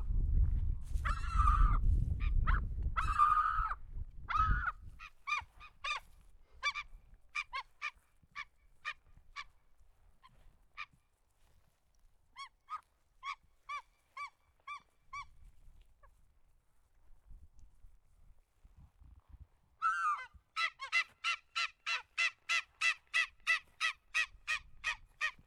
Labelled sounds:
Brown Skua (Stercorarius antarcticus)